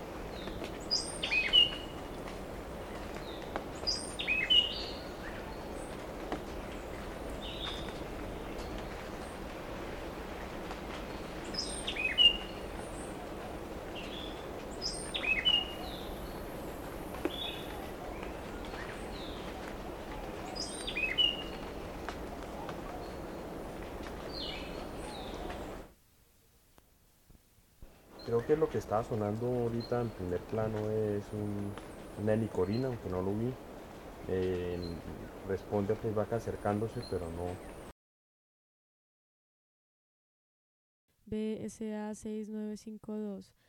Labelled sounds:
Grey-breasted Wood Wren (Henicorhina leucophrys)